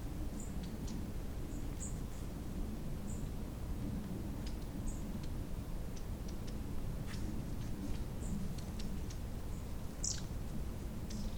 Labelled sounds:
Long-tailed Tit (Aegithalos caudatus)
- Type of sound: call